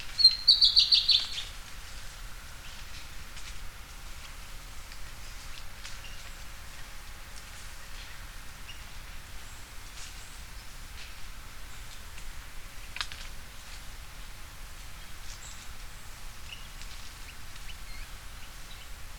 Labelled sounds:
Bertoni's Antbird (Drymophila rubricollis)
- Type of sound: song